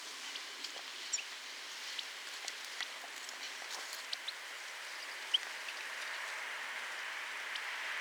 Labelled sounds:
European Goldfinch (Carduelis carduelis)
- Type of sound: flight call
- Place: Vic-la-Gardiole, Hérault, Occitanie, France
- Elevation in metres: 0
- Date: 2018-04-02 07:00